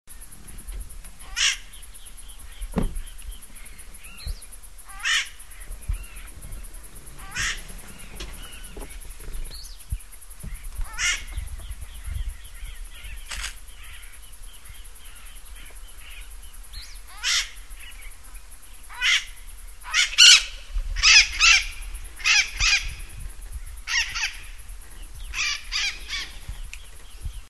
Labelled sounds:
Blue-crowned Parakeet (Thectocercus acuticaudatus)
- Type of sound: call
- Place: PN Tte Enciso, Dpto Boquerón, Paraguay
- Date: 2007-10-11
- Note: flock at rest then taking flight